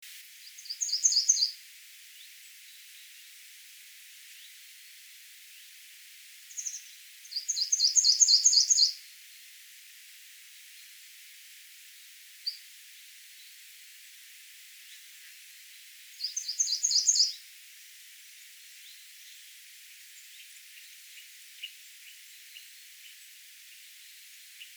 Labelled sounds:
Eurasian Blue Tit (Cyanistes caeruleus)
- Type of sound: call
- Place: Augsburg, Siebentischwald, east of past Behringer Hof, Germany
- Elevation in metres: 500
- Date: 2017-07-22 13:00